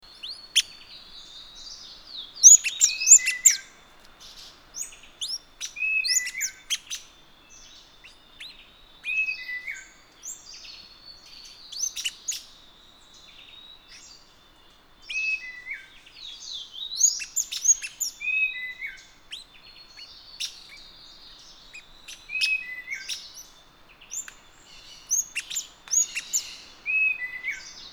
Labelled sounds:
Russet Antshrike (Thamnistes anabatinus)
- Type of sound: call
- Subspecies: saturatus
- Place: Las Heliconias Lodge, Volcan Tenorio, Alajuela, Costa Rica
- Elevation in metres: 800
- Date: 2011-02-22 07:00
- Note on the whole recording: calls from a pair of birds responding agressively to playback